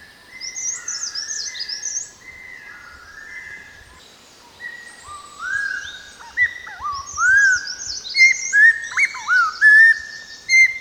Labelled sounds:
Spotted Laughingthrush (Ianthocincla ocellata)
- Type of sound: song
- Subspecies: artemisiae
- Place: Longcanggou, Yingjing, Sichuan, China
- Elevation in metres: 1800
- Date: 2013-05-27 08:13
- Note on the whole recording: [This taxon is quite different to Himalayan birds and quite possibly a separate species]